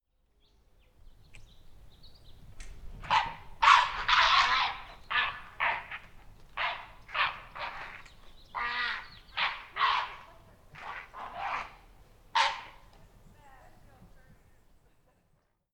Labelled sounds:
Great Blue Heron (Ardea herodias)
- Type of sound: call
- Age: adult
- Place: Morro Bay Water Access (near Morro Bay), San Luis Obispo County, California, United States
- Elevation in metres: 10
- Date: 2020-03-21 17:50
- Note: Bird calling from eucalyptus rookery overlooking the bay. (iXY Röde cardioid stereo mic, iphone 5s, Röde Rec app)